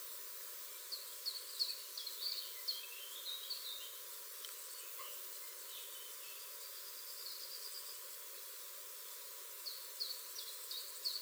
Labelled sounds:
Common Chiffchaff (Phylloscopus collybita)
- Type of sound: song